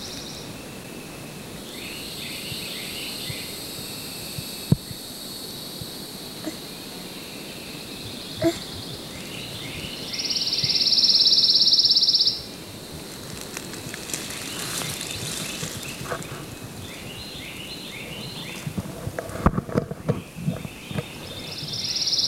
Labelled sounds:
Pine Warbler (Setophaga pinus)
- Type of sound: song